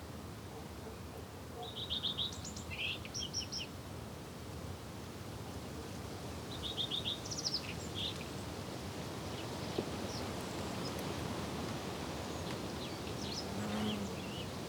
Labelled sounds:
Common Redstart (Phoenicurus phoenicurus)
- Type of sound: song